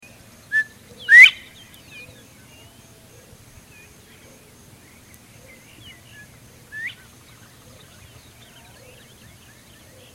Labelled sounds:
Yucatan Bobwhite (Colinus nigrogularis)
- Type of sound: song
- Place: Rio Lagartos, Yucatán, Mexico
- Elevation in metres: 7
- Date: 2006-05-07 7:15